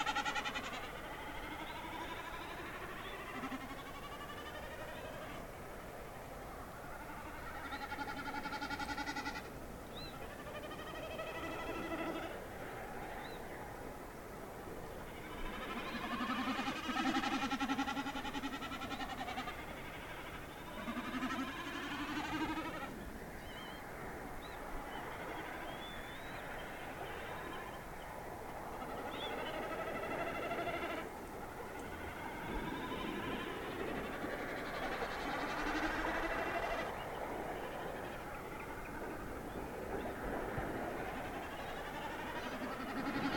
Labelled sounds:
Common Snipe (Gallinago gallinago)